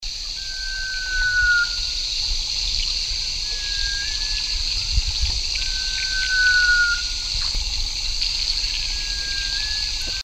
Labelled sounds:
Sunbittern (Eurypyga helias)
- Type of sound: song
- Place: Region of Mutum River, Barão de Melgaço, MT, Brazil
- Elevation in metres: 130
- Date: 2006-05-06 19:30